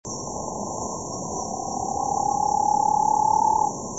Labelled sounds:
White-breasted Tapaculo (Eleoscytalopus indigoticus)
- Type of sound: song
- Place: Boraceia Biological Station, SP state, Brazil
- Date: 1993-09-04